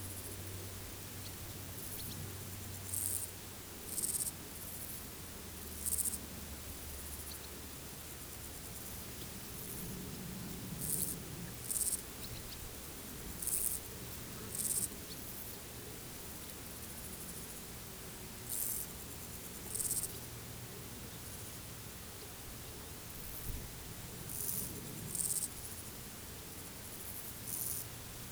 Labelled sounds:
Meadow Grasshopper (Pseudochorthippus parallelus)